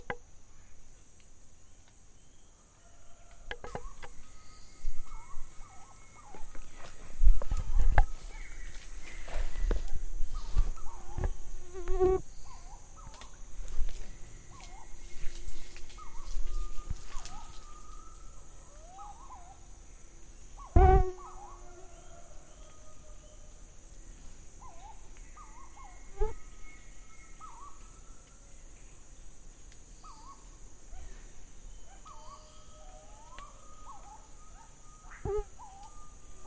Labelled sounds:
Purple-throated Fruitcrow (Querula purpurata)
- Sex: female, male
- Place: San José del Guaviare, Guaviare, Colombia
- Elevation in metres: 190
- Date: 2013-07-01 10:00